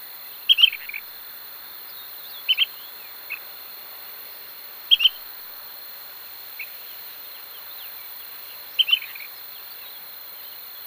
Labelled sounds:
Ash-throated Flycatcher (Myiarchus cinerascens)